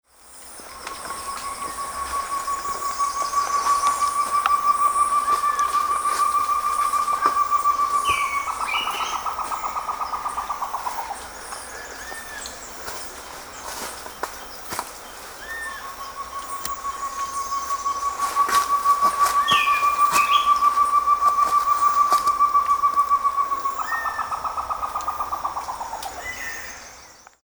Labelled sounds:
Short-tailed Antthrush (Chamaeza campanisona)
- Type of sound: canto
- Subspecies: campanisona
- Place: Neopelma Spot, Brazil
- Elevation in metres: 920
- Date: 2020-01-25 15:50